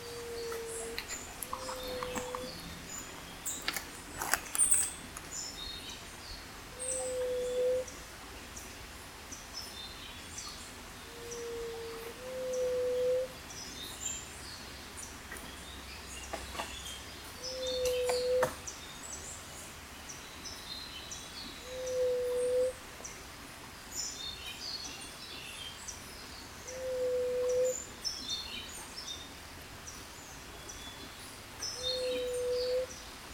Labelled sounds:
Grey-chested Dove (Leptotila cassinii)
- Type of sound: call
- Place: Wilson Botanical Garden, Las Cruces, Puntaneras, Costa Rica
- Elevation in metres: 1000
- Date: 2019-03-05 14:30